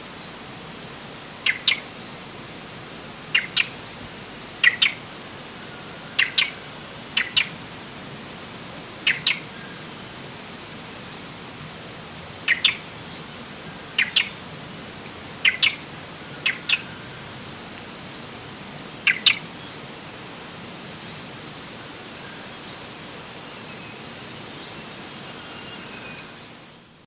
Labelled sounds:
Plain-tailed Wren (Pheugopedius euophrys)
- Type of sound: call